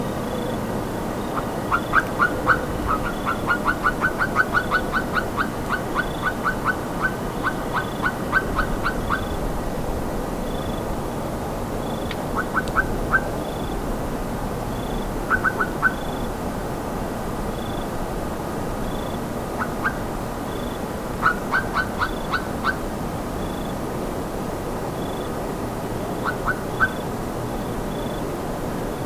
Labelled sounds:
Common Poorwill (Phalaenoptilus nuttallii)
- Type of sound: flight call
- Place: East Loma Alta Drive, Altadena, Los Angeles County, California, United States
- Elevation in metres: 460
- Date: 2019-03-11 23:31
- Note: Flight calls recorded at a range of about 10-15 meters while the bird was flying at the top of a roadcut at the edge of chaparral near some houses. Equipment: Sony PCM-M10 and a Sennheiser ME67 Edits: trimmed and normalized to -3 dB